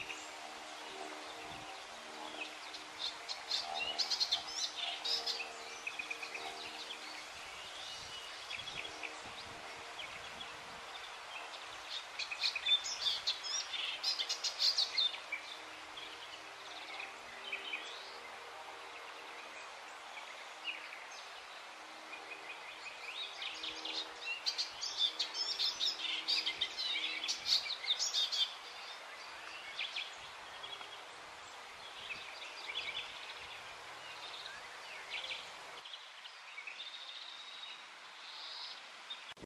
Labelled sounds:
Western Olivaceous Warbler (Iduna opaca)
- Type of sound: song